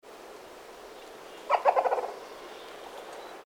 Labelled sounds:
Crested Coua (Coua cristata)
- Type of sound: call
- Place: Zombitse NP, Toliara Prov., Madagascar
- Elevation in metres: 800
- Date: 2019-08-07